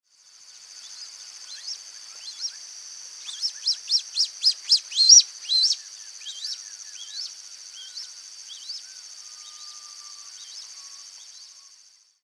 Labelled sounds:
Brazilian Teal (Amazonetta brasiliensis)
- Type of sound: song
- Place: Acambuco, Tartagal, Salta, Argentina
- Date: 2005-03-31